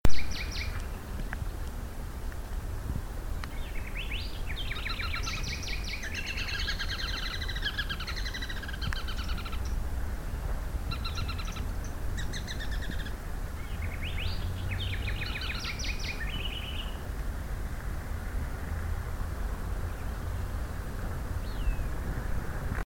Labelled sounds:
Silvery-throated Spinetail (Synallaxis subpudica)
- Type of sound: song
- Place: Lago Sochagota, Paipa, Boyacá, Colombia
- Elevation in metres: 2500
- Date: 2016-10-25 10:30